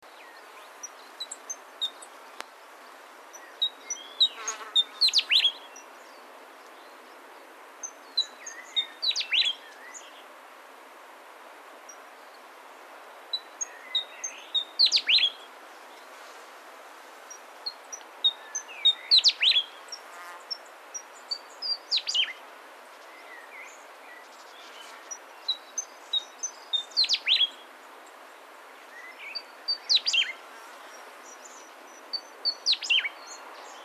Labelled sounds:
Rufous Bristlebird (Dasyornis broadbenti)
- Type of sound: song
- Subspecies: caryochrous
- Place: Loch Ard Gorge, VIC, Australia
- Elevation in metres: 25
- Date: 2009-11-04